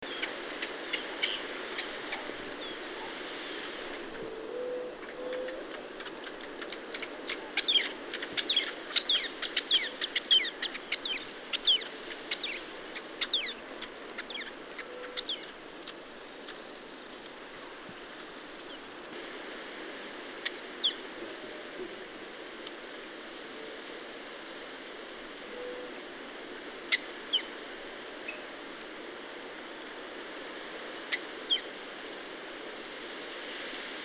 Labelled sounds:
Groove-billed Ani (Crotophaga sulcirostris)
- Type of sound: song
- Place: Munoz, Apure, Venezuela
- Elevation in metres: 80
- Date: 2009-02-23 09:30